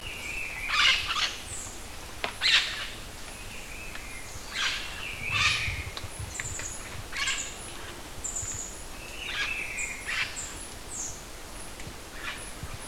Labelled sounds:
White-capped Parrot (Pionus seniloides)
- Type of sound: flight call
- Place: San Isidro lodge, Napo, Ecuador
- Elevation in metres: 1800
- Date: 2006-02-12 17:00
- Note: ID certainty 90%. (Archiv. tape 191 side A track 35 seq. A)